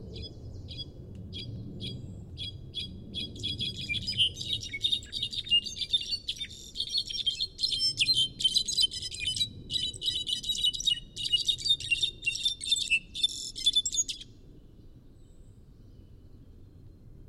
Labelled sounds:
Brown-backed Solitaire (Myadestes occidentalis)
- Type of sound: song
- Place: Mex DF entrance Desierto de los Leones, Mexico
- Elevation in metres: 2900
- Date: 2015-06-16 08:30